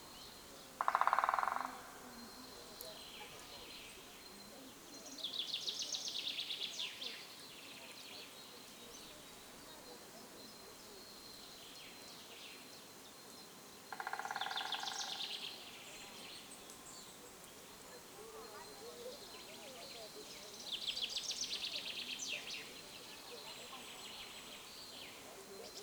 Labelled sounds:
Great Spotted Woodpecker (Dendrocopos major)
- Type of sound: drumming